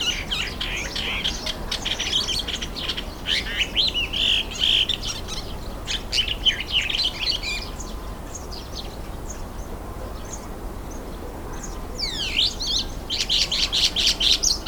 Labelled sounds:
Daurian Starling (Agropsar sturninus)